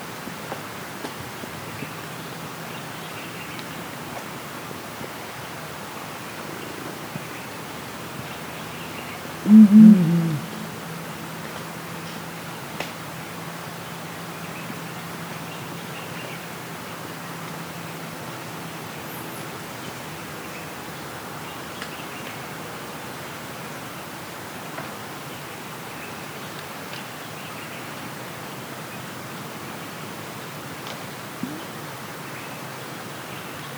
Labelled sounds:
Blakiston's Fish Owl (Bubo blakistoni)
- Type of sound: song